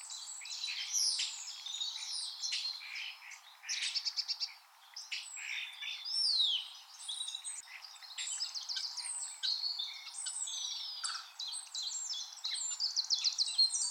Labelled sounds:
Common Starling (Sturnus vulgaris)